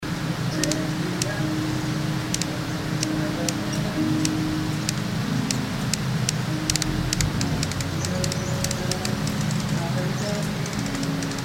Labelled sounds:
Crowned Woodnymph (Thalurania colombica)
- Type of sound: call
- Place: Río Santiago Nature Resort, Masica, Atlántida, Honduras
- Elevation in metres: 160
- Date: 2016-02-02 09:30